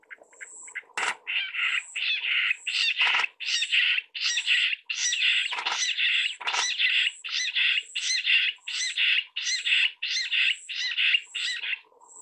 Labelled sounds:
Jungle Bush Quail (Perdicula asiatica)
- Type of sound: begging call, call
- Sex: male
- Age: adult
- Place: Surangi, Dadra and Nagar Haveli, Dadra and Nagar Haveli and Daman and Diu, India
- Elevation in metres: 400
- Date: 2020-09-12 05:00